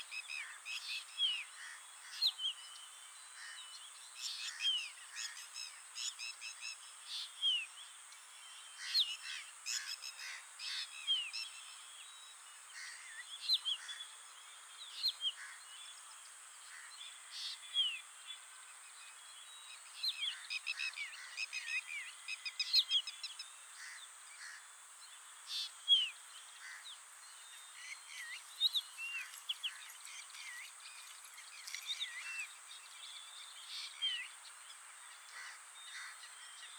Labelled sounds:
Black Drongo (Dicrurus macrocercus)